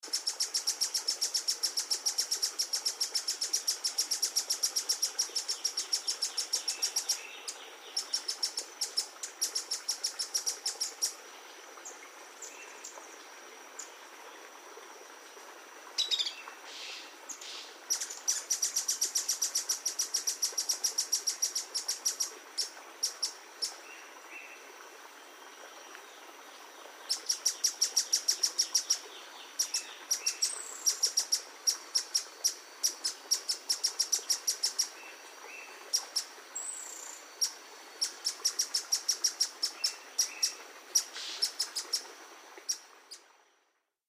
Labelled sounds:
Saw-billed Hermit (Ramphodon naevius)
- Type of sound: call
- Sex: male
- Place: 6km north of Perequê, RJ, Brazil
- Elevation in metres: 20
- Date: 2015-12-11 08:50